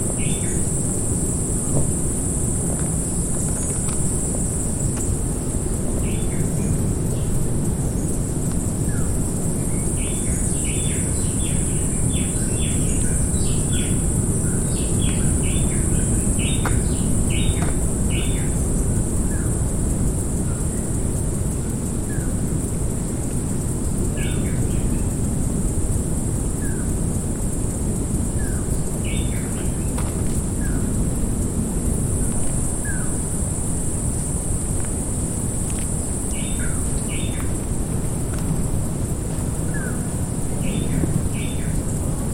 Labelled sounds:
Buff-breasted Wren (Cantorchilus leucotis)
- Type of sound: call
- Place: Between el Cabo San Juan and Arrecifes, Tayrona National Park, Santa Marta, Magdalena, Colombia
- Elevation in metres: 100
- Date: 2017-01-06 14:00
- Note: Second cut of individual as XC388387. cut was amplified ( 4 db)